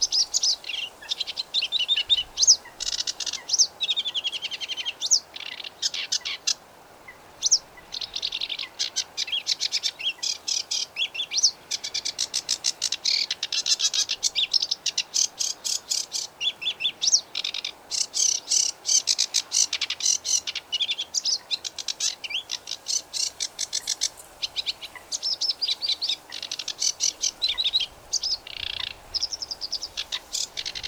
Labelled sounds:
Sedge Warbler (Acrocephalus schoenobaenus)
- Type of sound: song